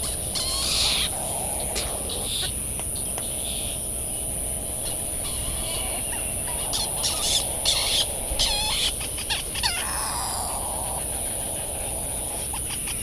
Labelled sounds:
Bonin Petrel (Pterodroma hypoleuca)